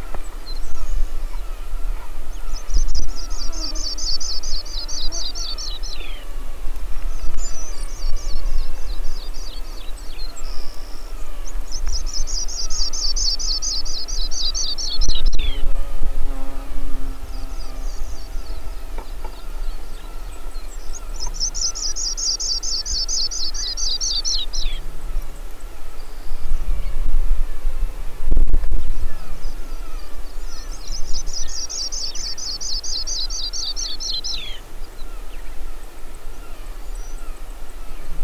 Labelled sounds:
Sprague's Pipit (Anthus spragueii)
- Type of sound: song